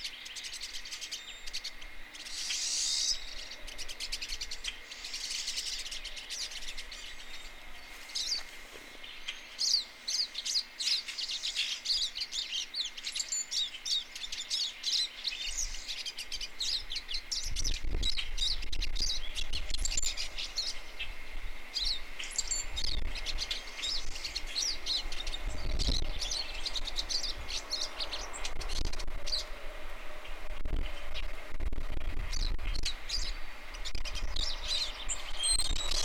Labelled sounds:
Pine Siskin (Spinus pinus)
- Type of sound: song